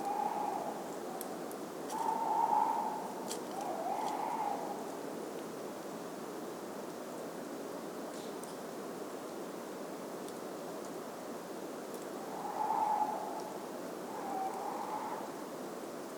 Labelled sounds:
Tawny Owl (Strix aluco)
- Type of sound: song